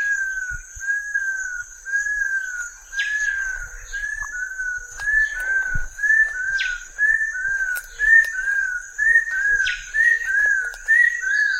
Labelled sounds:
Barred Long-tailed Cuckoo (Cercococcyx montanus)